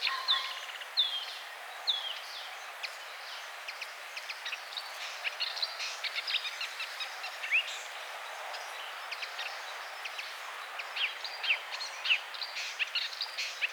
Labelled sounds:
Marsh Warbler (Acrocephalus palustris)
- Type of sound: song